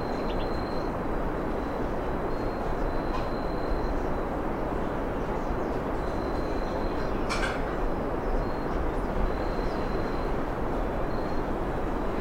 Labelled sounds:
Two-banded Warbler (Myiothlypis bivittata)
- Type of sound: Song